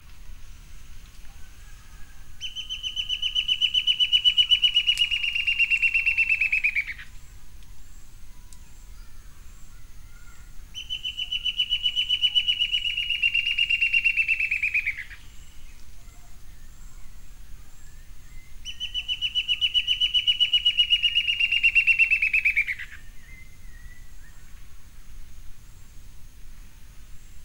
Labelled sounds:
White-browed Antbird (Myrmoborus leucophrys)
- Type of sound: song
- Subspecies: leucophrys
- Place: Carajás, Rio Parauapebas trail, Pará, Brazil
- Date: 2005-01-10 10:15
- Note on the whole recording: ID certainty 100%. (Archiv. tape 351 side B track 9 seq. A)